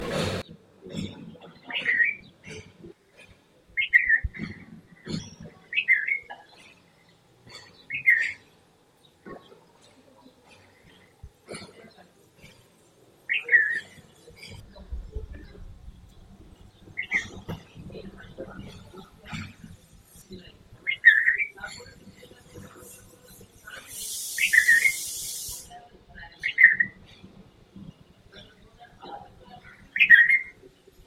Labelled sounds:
Red-vented Bulbul (Pycnonotus cafer)
- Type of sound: song
- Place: Calcutta, Tollygunge, India
- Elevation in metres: 15
- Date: 2012-12-04 11:45
- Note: Bird was perched in a shady tree and singing alone